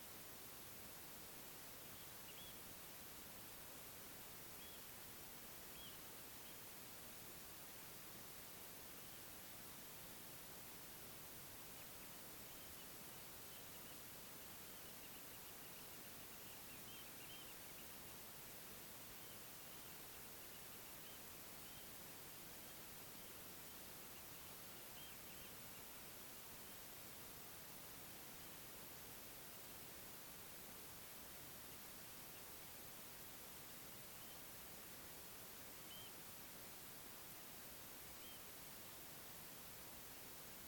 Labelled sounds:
Eurasian Oystercatcher (Haematopus ostralegus)
- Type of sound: nocturnal flight call
- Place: Cheshire St, Audlem, Cheshire, England, United Kingdom
- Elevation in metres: 70
- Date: 2020-06-04 03:36
- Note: Multiple birds? Audiomoth